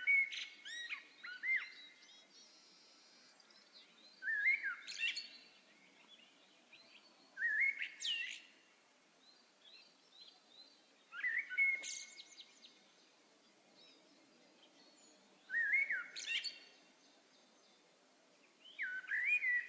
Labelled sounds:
Common Blackbird (Turdus merula)
- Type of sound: song